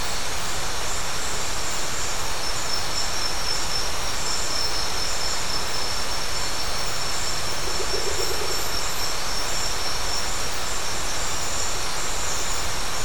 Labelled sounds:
Band-bellied Owl (Pulsatrix melanota)
- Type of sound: song
- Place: Cabaña Kawari, quebrada Piskuyaco. Miraflor (Cauca), Colombia
- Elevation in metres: 700
- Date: 2019-05-05 05:00
- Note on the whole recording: Las grabaciones fueron realizadas en el Departamento del Cauca, Municipio de Piamonte, Cabaña Kawari, realizadas al interior de bosque en las laderas del piedemonte andino amazónico. Los registros fueron obtenidos con un Soundmeter SM4 programado durante 20 minutos